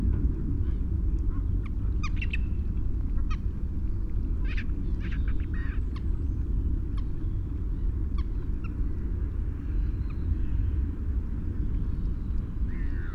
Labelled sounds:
Black-tailed Godwit (Limosa limosa)
- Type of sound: call
- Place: Fareham District, Hampshire, England, United Kingdom
- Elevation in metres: 0
- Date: 2014-03-28 17:44